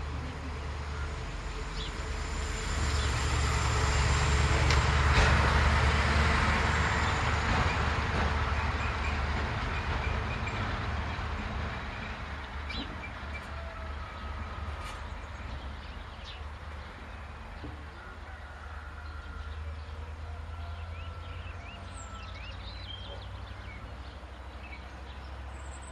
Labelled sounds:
Song Thrush (Turdus philomelos)
- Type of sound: song